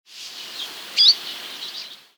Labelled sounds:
Common Rosefinch (Carpodacus erythrinus)
- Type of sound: call
- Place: Fågelsundet, Tierp Municipality, Uppsala län, Sweden
- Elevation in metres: 0
- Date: 2023-07-26 06:50